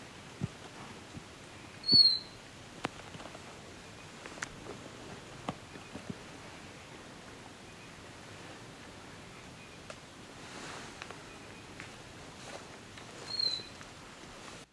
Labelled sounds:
Hooded Antpitta (Grallaricula cucullata)
- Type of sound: call
- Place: Montezuma Rainforest Lodge, Pueblo Rico, Risaralda, Colombia
- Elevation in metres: 1400
- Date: 2024-02-04 08:00